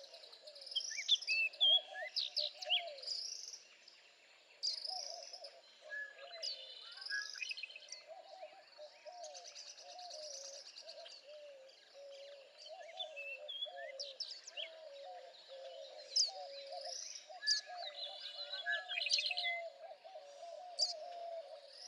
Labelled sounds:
Orchard Oriole (Icterus spurius)
- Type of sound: song